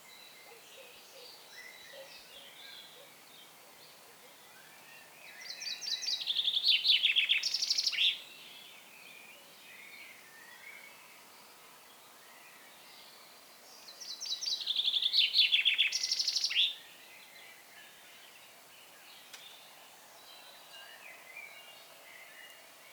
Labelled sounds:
Common Chaffinch (Fringilla coelebs)
- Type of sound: song